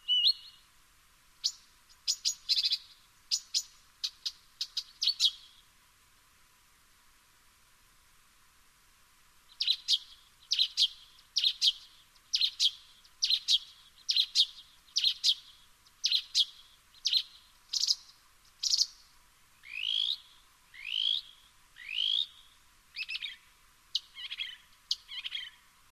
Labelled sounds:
Blyth's Reed Warbler (Acrocephalus dumetorum)
- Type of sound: song